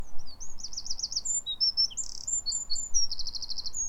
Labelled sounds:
Eurasian Wren (Troglodytes troglodytes)
- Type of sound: song
- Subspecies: troglodytes
- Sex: male
- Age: adult
- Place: Sully, Vale of Glamorgan, Wales, United Kingdom
- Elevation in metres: 0
- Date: 2017-06-29 11:30